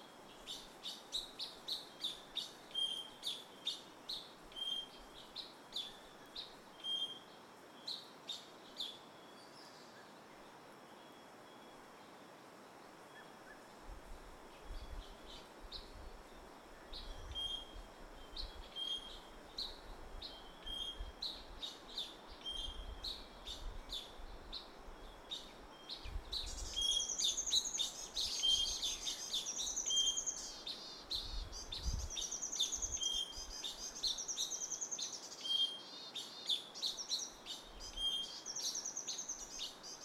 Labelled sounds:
Black Bulbul (Hypsipetes leucocephalus)
- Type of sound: song